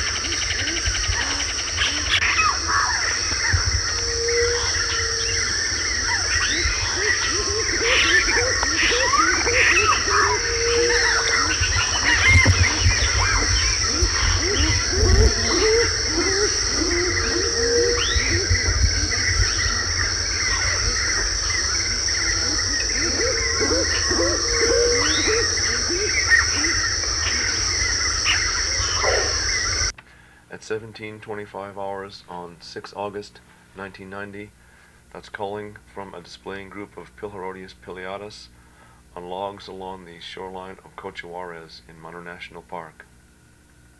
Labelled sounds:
Capped Heron (Pilherodius pileatus)
- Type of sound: call